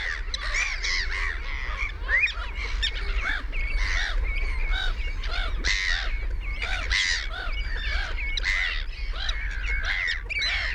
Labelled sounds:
Black-headed Gull (Chroicocephalus ridibundus)